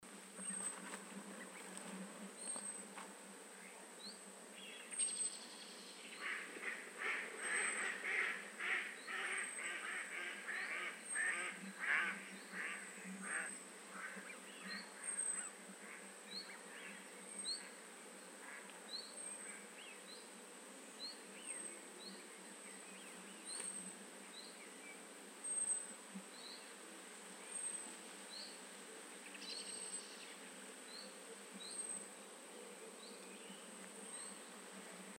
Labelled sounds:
Common Blackbird (Turdus merula)
- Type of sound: alarm call
- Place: Łomianki (near Łomianki Dolne), Warsaw West County, Masovian Voivodeship, Poland
- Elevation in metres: 80
- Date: 2013-04-11 15:00
- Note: On Sparrowhawk, tuned up to exstract from the background